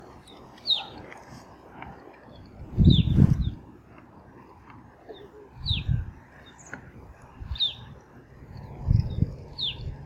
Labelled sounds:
Evening Grosbeak (Hesperiphona vespertina)
- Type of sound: call
- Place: Draper, Salt Lake County, Utah, United States
- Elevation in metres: 1400
- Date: 2015-02-07 14:30
- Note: Multiple birds calling from 20M up in canopy of cottonwoods. Fairly open surroundings--primarily urban yards with some understory comprised of Russian Olive